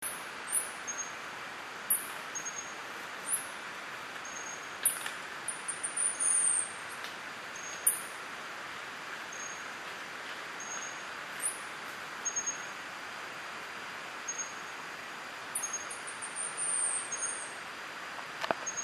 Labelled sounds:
Pectoral Sparrow (Arremon taciturnus)
- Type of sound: call
- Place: Porto Estrela, Mato Grosso, Brazil
- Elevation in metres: 300
- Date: 2017-03-08 07:30